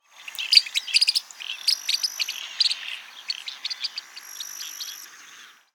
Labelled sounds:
Red-kneed Dotterel (Erythrogonys cinctus)
- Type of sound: flight call
- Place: Pitt Town Lagoon, New South Wales, Australia
- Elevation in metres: 0
- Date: 2015-10-02 17:30